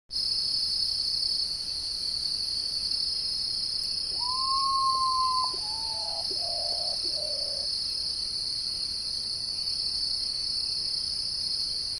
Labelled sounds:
Common Potoo (Nyctibius griseus)
- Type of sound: song
- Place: Alrededores Paso Centurión, Cerro Largo, Uruguay
- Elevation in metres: 70
- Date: 2014-12-05 23:30